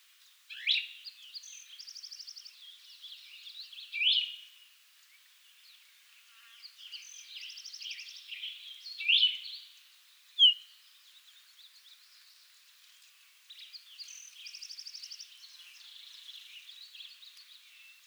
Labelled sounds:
Olive Warbler (Peucedramus taeniatus)
- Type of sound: call